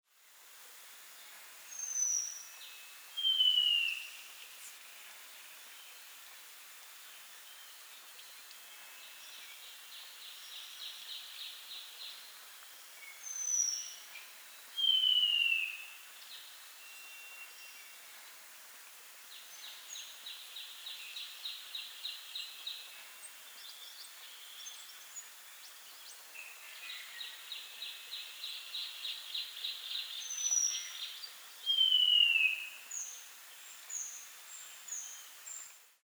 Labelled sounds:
Red-tailed Ant Thrush (Neocossyphus rufus)
- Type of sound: song
- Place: Budongo Forest, Uganda
- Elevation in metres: 1100
- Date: 2015-03-14 09:56